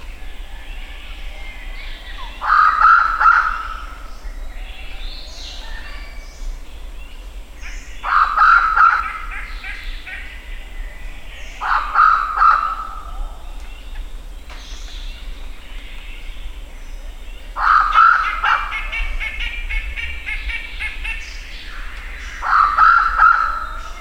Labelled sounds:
Grey Peacock-Pheasant (Polyplectron bicalcaratum)
- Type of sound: call